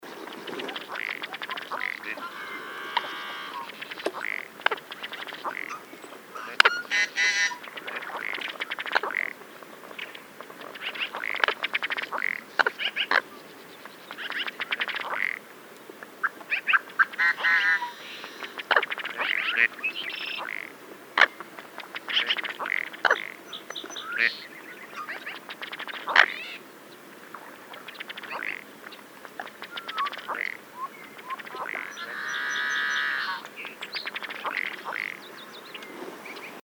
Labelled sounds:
Ruddy Duck (Oxyura jamaicensis)
- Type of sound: call, vocal and mechanical sounds
- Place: Boies Reservior, Elko County, Nevada, United States
- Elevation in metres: 1800
- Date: 2019-06-13 08:45
- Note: Always find it hard to get a good recording of this male courtship behavior ('bubble display'). This is the best I've managed. Birds about 50m away on the water